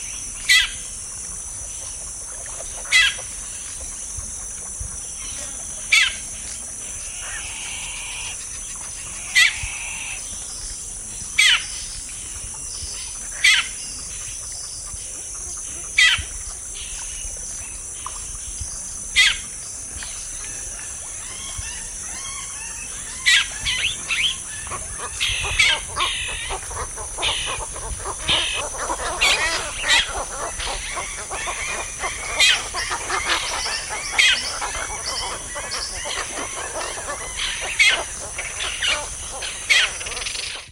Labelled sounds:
Yellow-rumped Cacique (Cacicus cela)